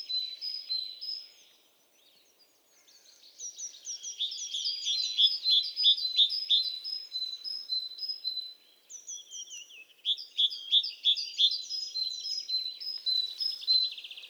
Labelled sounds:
Great Tit (Parus major)
- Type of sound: song